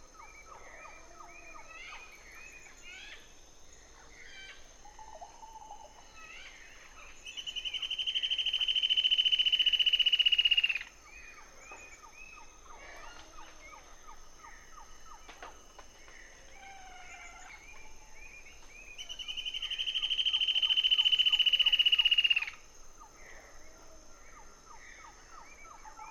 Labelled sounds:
White-browed Antbird (Myrmoborus leucophrys)
- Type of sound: song